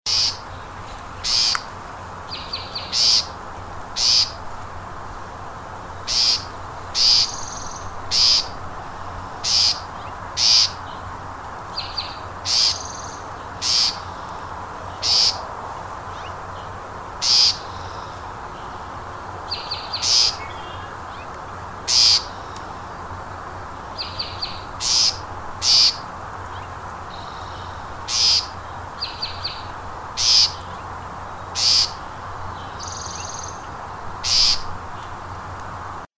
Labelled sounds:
Bewick's Wren (Thryomanes bewickii)
- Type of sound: call
- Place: Island View Beach Regional Park, Central Saanich, Vancouver Island, BC, Canada
- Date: 2012-07-07 09:24
- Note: Adult ANHU buzzes BEWR. Recorded on a Marantz PMD661 recorder using a Sennheiser ME66 microphone